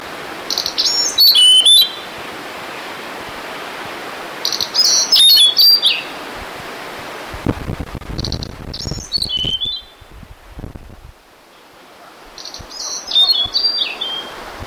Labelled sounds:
Black-headed Nightingale-Thrush (Catharus mexicanus)
- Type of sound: song
- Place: Reserva El Jaguar, Jinotega, Nicaragua
- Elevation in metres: 1300
- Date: 2016-02-25 08:00